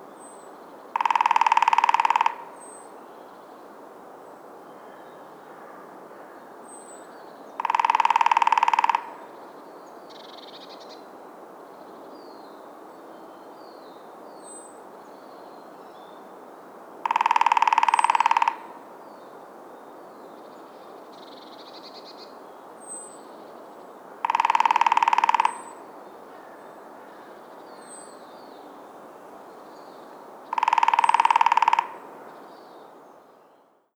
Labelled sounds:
Lesser Spotted Woodpecker (Dryobates minor)
- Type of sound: drumming